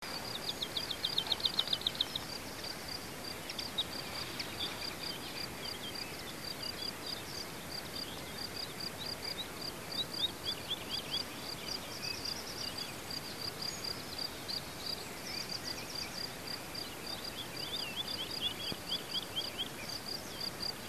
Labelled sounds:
Woodlark (Lullula arborea)
- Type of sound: song
- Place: Donões, Montalegre, Vila Real, Portugal
- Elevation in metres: 950
- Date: 2015-05-30 08:00